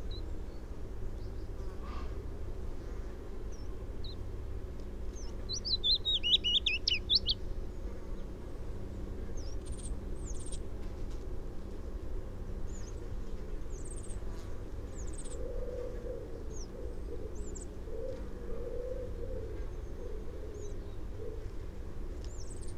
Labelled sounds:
Willow Warbler (Phylloscopus trochilus)